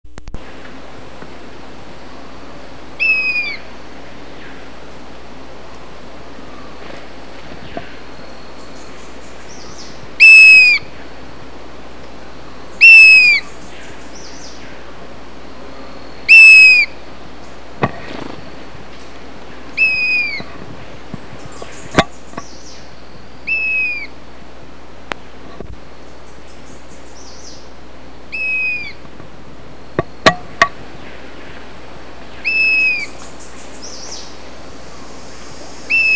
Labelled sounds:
Dusky-capped Flycatcher (Myiarchus tuberculifer)
- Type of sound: call
- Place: Serra do Capitão, Itacaré, Bahia, Brazil
- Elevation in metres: 110
- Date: 2007-07-23